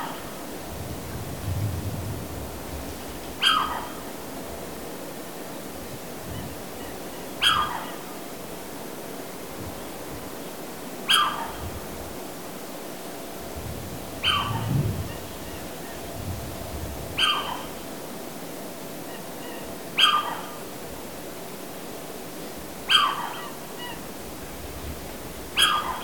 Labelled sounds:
Little Owl (Athene noctua)
- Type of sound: call